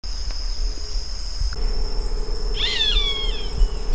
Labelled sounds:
Roadside Hawk (Rupornis magnirostris)
- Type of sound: call
- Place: PROCOSARA, PN San Rafael, Paraguay
- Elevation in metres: 300
- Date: 2007-03-29